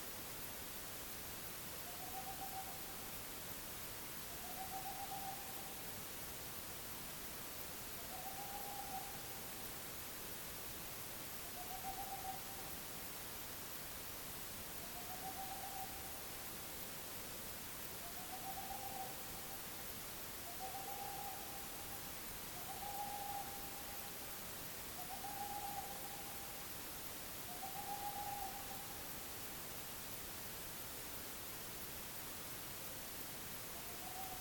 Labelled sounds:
Boreal Owl (Aegolius funereus)